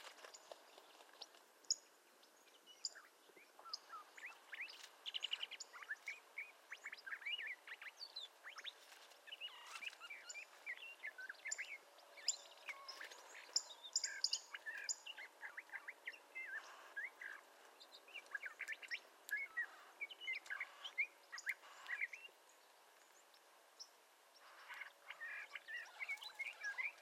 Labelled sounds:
Curve-billed Thrasher (Toxostoma curvirostre)